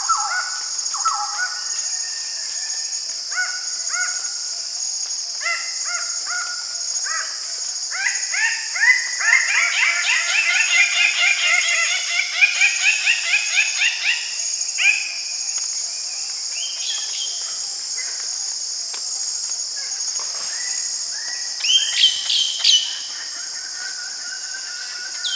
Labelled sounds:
Red Bird-of-paradise (Paradisaea rubra)
- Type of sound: song